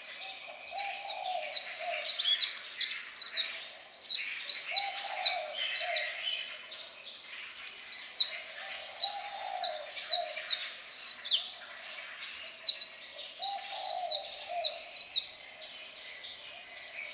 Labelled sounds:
Swinhoe's White-eye (Zosterops simplex)